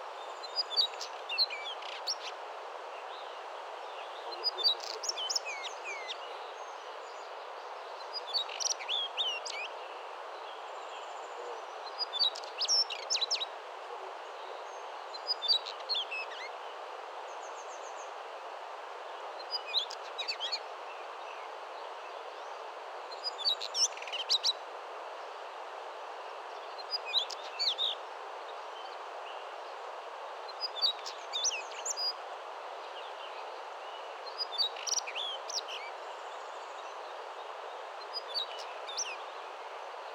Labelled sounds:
Daurian Redstart (Phoenicurus auroreus)
- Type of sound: song